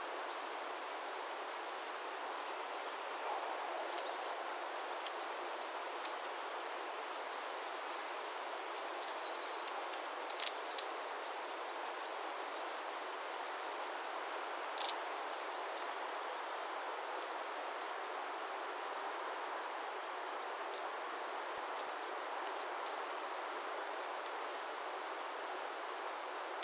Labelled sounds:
Long-tailed Tit (Aegithalos caudatus)
- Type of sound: call